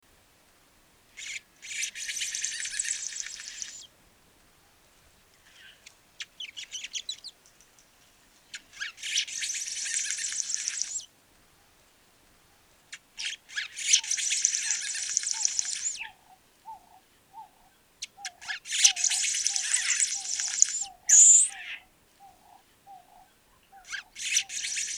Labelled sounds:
Red-headed Weaver (Anaplectes rubriceps)
- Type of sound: song
- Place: Yabello - Konso Road, 5 km west of Yabello, Ethiopia
- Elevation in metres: 1900
- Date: 2015-01-07 10:20
- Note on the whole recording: natural vocalization; song from a male bird in the lower branches of a large tree in the middle of a field, adjacent to dense juniper forest